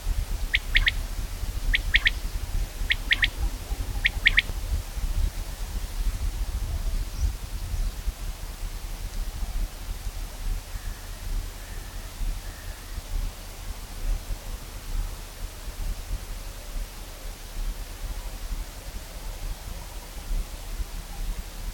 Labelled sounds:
Common Quail (Coturnix coturnix)